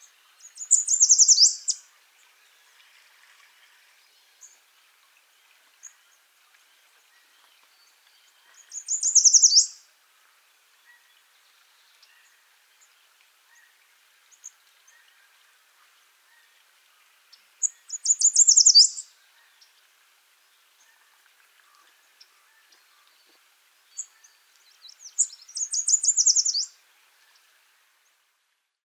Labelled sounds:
American Yellow Warbler (Setophaga aestiva)